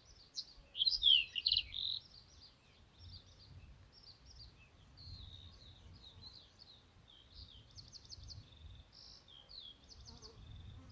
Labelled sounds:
Black-headed Bunting (Emberiza melanocephala)
- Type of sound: song